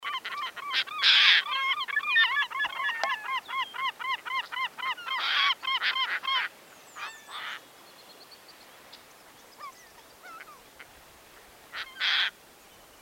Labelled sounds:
Caspian Tern (Hydroprogne caspia)
- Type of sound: call
- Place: Tawas Point, Michigan, United States
- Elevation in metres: 180
- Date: 2016-05-21 07:30
- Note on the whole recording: Caspian Tern chasing a Herring gull Editing: Some amplification. Equipment: Olympus WS-822 digital recorder with Audio-technica ATR 6550 shotgun